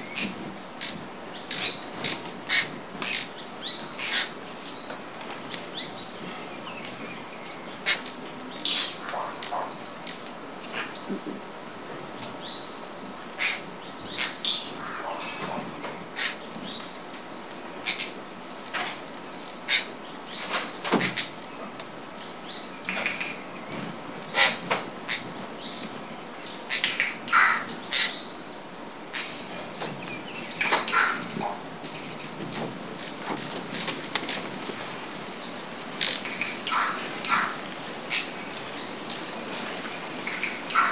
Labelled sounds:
Inca Jay (Cyanocorax yncas)
- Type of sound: call